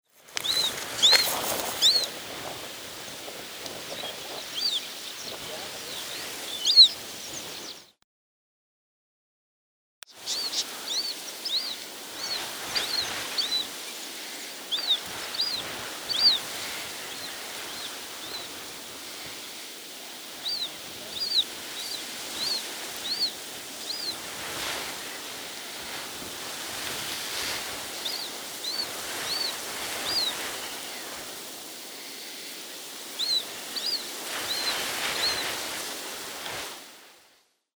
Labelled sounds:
Pallid Harrier (Circus macrourus)
- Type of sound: call
- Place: Korgalzhyn region, Akmola, Kazakhstan
- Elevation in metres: 316
- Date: 2013-05-05 13:15
- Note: Mall calling while displaying in front of female. EDIT: Probably misidentified individual vs sound while recording. In literature and other recordings, males produce the whining trill, while females whistle more